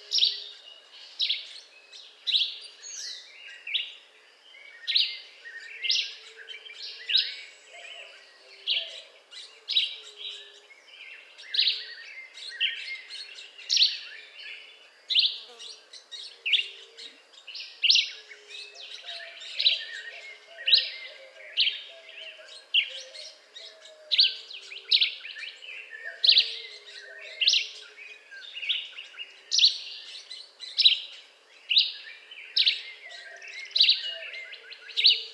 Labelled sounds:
Yellow-green Vireo (Vireo flavoviridis)
- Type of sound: song